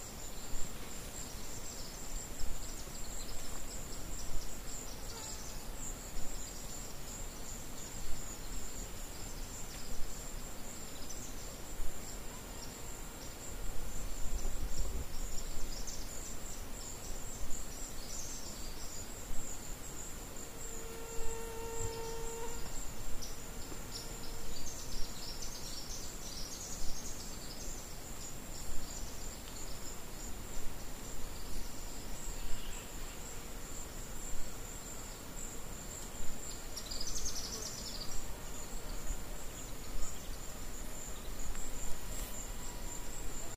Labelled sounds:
Sick's Swift (Chaetura meridionalis)
- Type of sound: song